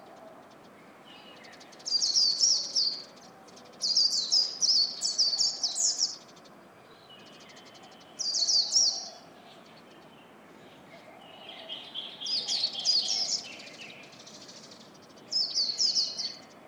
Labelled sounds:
Swinhoe's White-eye (Zosterops simplex)
- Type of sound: song